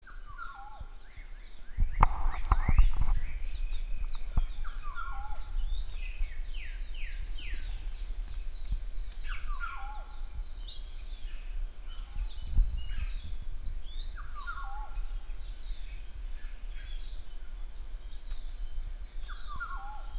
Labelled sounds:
Rote Leaf Warbler (Phylloscopus rotiensis)
- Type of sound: song
- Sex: male
- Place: Bolatena, Roti, Indonesia
- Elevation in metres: 20
- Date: 2011-07-01 00:00